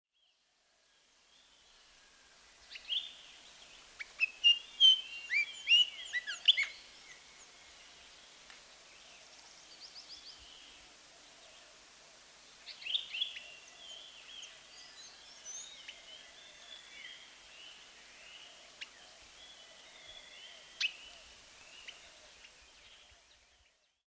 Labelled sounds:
White-browed Fantail (Rhipidura aureola)
- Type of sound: song
- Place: Tmat Boey, Preah Vihear Province, Cambodia
- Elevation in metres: 100